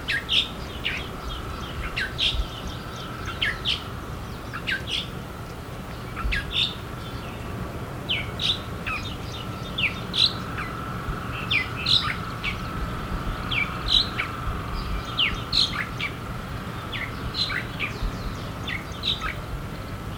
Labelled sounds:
San Cristobal Mockingbird (Mimus melanotis)
- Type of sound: song